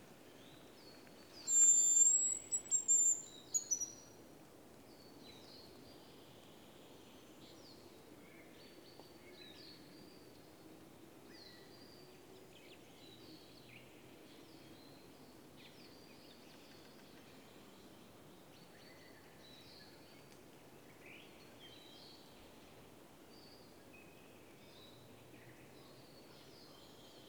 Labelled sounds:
Hazel Grouse (Tetrastes bonasia)
- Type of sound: song
- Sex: male
- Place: Czarna Białostocka (near Gmina Czarna Białostocka), białostocki, Podlaskie Voivodeship, Poland
- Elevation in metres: 140
- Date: 2014-03-22 14:00